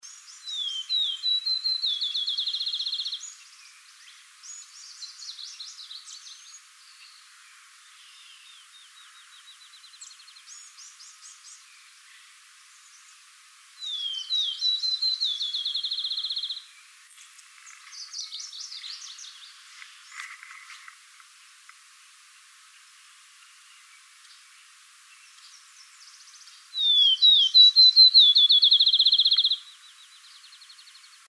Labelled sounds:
Field Sparrow (Spizella pusilla)
- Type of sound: song
- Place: Charles Ilsley Park, Oakland County, Michigan, United States
- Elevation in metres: 280
- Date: 2016-05-18 09:00
- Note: Unusual song. Same bird as XC317295